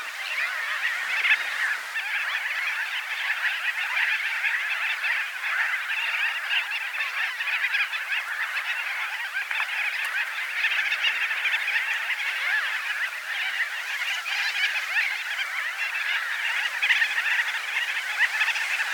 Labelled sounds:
Gull-billed Tern (Gelochelidon nilotica)
- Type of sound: flight call